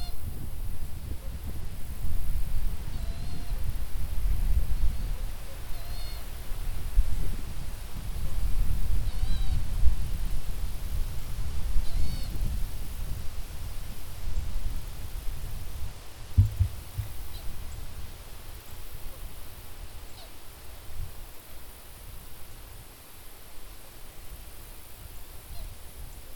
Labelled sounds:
Common Gallinule (Gallinula galeata)